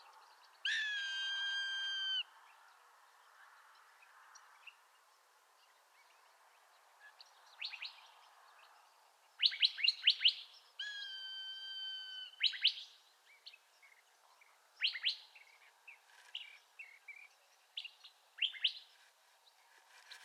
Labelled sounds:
Swainson's Hawk (Buteo swainsoni)
- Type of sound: call